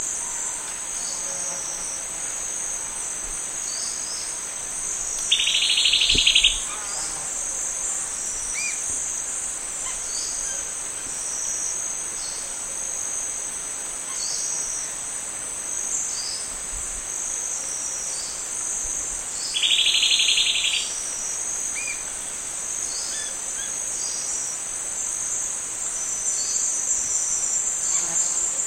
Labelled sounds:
Guianan Woodcreeper (Lepidocolaptes albolineatus)
- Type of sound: song
- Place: Roura, Montagne des Chevaux, French Guiana
- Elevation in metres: 110
- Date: 2018-10-21 17:30